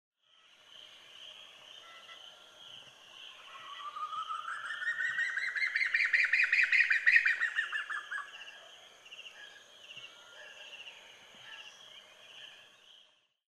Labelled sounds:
Black Cuckoo (Cuculus clamosus)